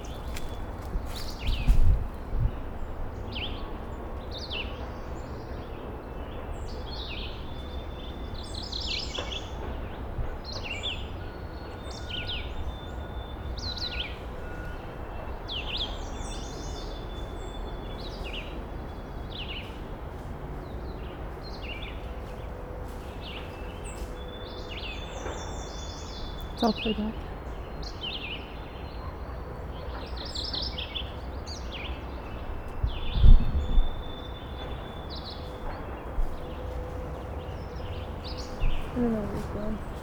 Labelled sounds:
White-throated Sparrow (Zonotrichia albicollis)
- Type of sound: song